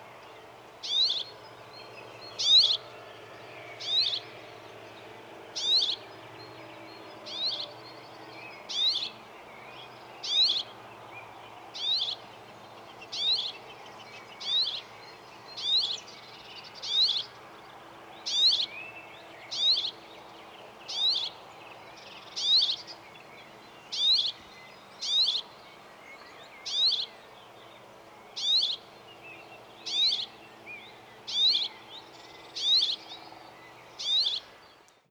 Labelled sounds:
Rock Sparrow (Petronia petronia)
- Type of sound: song